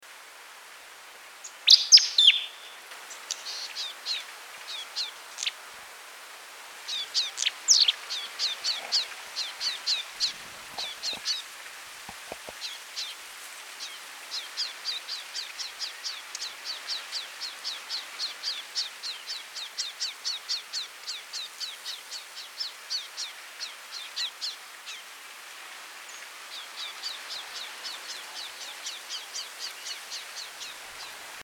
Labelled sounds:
Churring Cisticola (Cisticola njombe)
- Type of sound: call, song
- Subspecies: mariae
- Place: Malawi, Nyika NP, grassland nr Chowo Forest, Rumphi, Northern Region
- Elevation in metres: 2200
- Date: 2015-11-30 16:44
- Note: Probably same bird as XC311934, XC311936